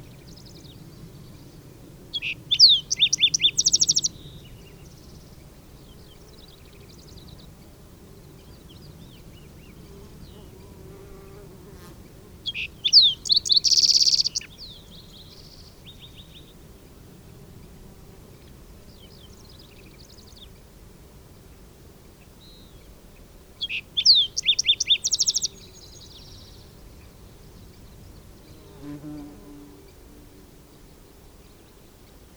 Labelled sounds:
Green-tailed Towhee (Pipilo chlorurus)
- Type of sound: song